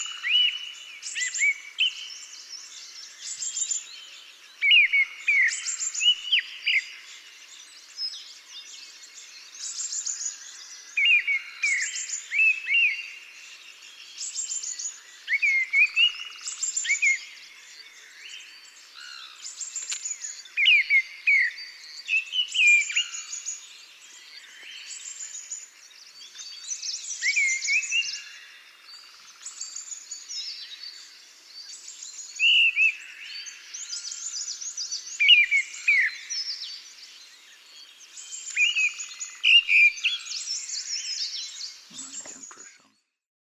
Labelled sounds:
Grey-winged Blackbird (Turdus boulboul)
- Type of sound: song